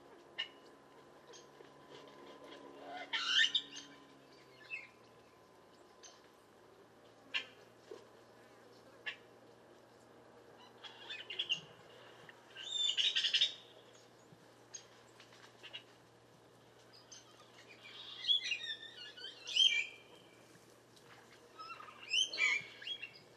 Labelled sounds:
Great-tailed Grackle (Quiscalus mexicanus)